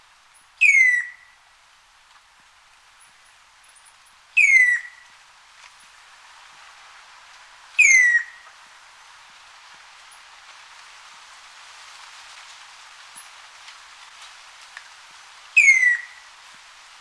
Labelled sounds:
Chestnut-crowned Antpitta (Grallaria ruficapilla)
- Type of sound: call
- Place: Guaramacal NP, Trujillo 1600 -, Venezuela
- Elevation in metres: 3000
- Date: 1997-12-28 17:00